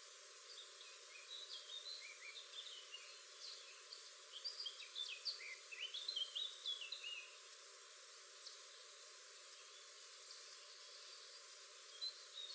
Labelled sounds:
Eurasian Blackcap (Sylvia atricapilla)
- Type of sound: song